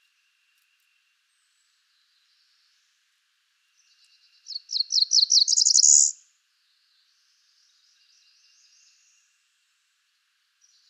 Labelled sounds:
Cerulean Warbler (Setophaga cerulea)
- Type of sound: song